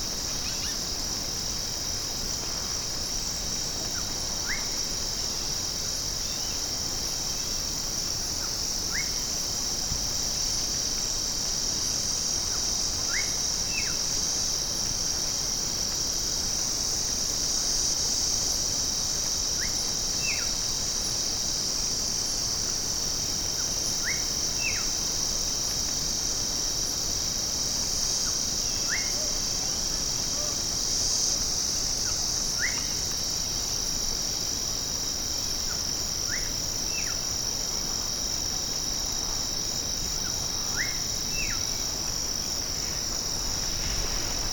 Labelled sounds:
Bismarck Whistler (Pachycephala citreogaster)
- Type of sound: song